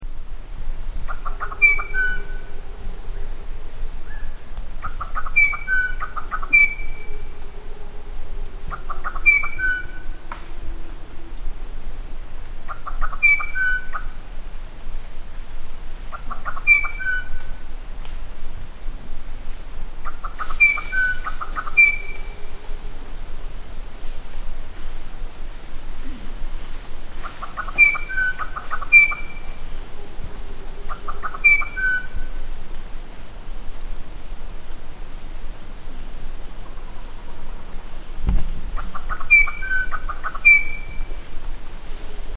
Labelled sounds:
Song Wren (Cyphorhinus phaeocephalus)
- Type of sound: song
- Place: Pipeline Road, Colon, Panama
- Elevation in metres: 100
- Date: 2011-12-18 13:00